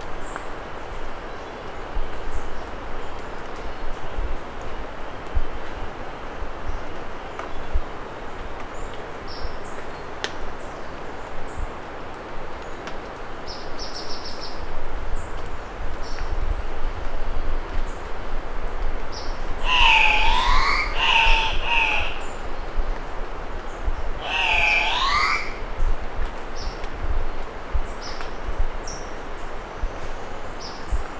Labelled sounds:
Andean Cock-of-the-rock (Rupicola peruvianus)
- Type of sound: call